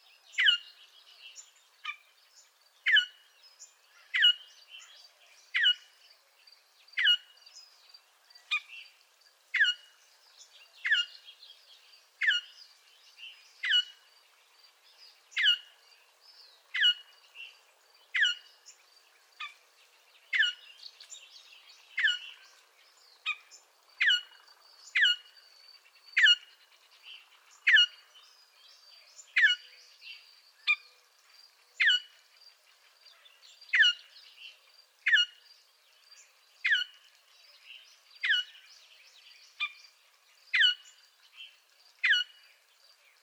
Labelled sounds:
Bullock's Oriole (Icterus bullockii)
- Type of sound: call